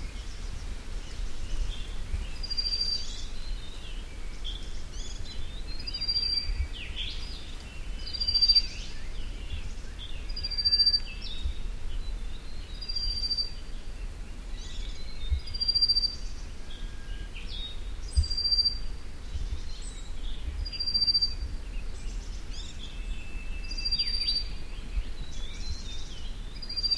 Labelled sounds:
Rufous-faced Warbler (Abroscopus albogularis)
- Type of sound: song